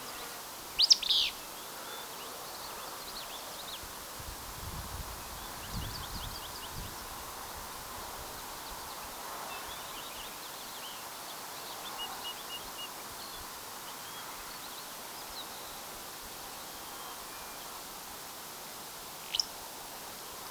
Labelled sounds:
Willow Flycatcher (Empidonax traillii)